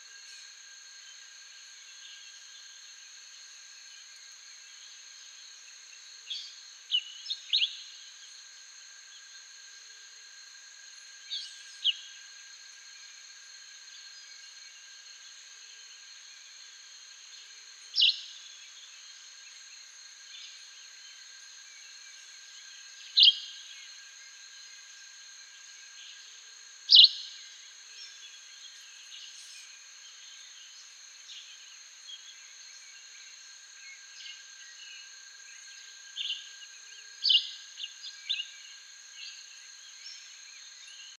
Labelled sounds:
Yellow-green Vireo (Vireo flavoviridis)
- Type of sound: song